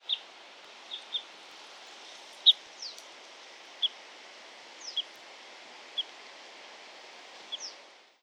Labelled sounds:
Parrot Crossbill (Loxia pytyopsittacus)
- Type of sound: flight call
- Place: Rönnholmen, Västerbottens län, Sweden
- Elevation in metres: 0
- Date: 2022-10-01 08:30